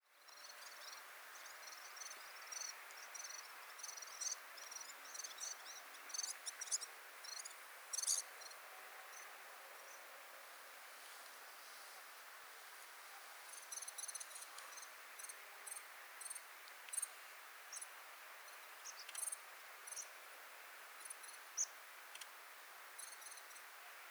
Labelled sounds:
Red-fronted Serin (Serinus pusillus)
- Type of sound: call, flight call
- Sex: female, male
- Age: adult
- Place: Stepantsminda, Mtskheta-Mtianeti, Georgia
- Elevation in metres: 2100
- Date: 2021-09-20 16:00